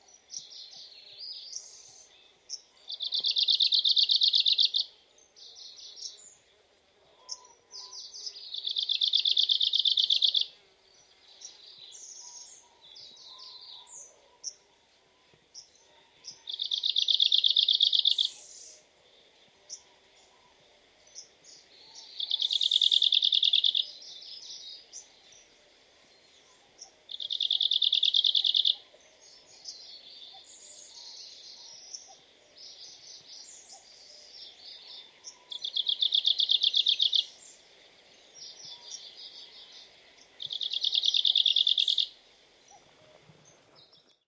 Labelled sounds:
Arctic Warbler (Phylloscopus borealis)
- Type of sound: song